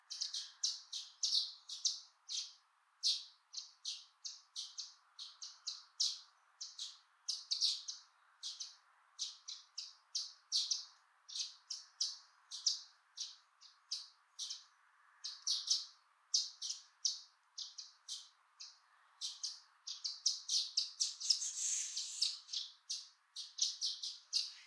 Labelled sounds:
Eurasian Crag Martin (Ptyonoprogne rupestris)
- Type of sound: begging call
- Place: Arrondissement de Forcalquier (near Sisteron), Alpes-de-Haute-Provence, Provence-Alpes-Côte d'Azur, France
- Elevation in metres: 550
- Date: 2023-06-10 12:00